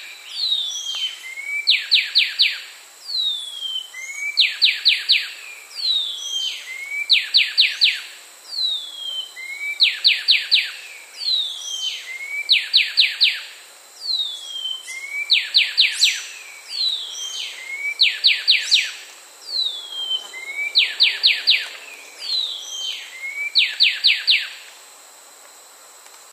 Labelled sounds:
Coraya Wren (Pheugopedius coraya)
- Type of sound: song